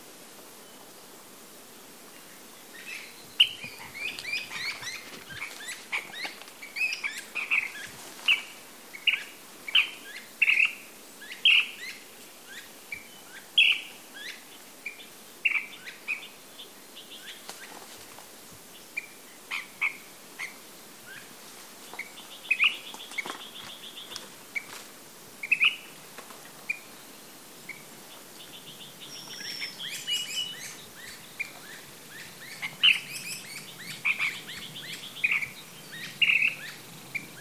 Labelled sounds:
Nutting's Flycatcher (Myiarchus nuttingi)
- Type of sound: call
- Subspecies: inquietus
- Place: Bill Williams River NWR, Arizona, United States
- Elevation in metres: 150
- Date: 2014-03-20